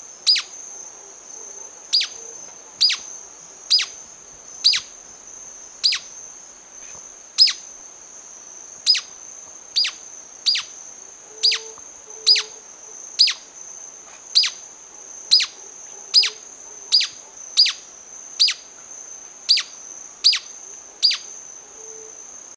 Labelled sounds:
Golden-crowned Flycatcher (Myiodynastes chrysocephalus)
- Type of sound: call